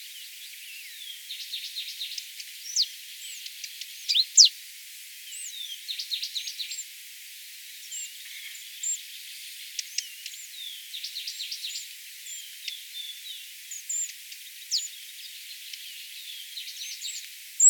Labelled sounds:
Yellow-bellied Waxbill (Coccopygia quartinia)
- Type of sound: call
- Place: Morungole Forest Reserve, Kaabong District, Northern Region, Uganda
- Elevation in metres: 2500
- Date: 2016-07-31 06:50
- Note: Duetting pair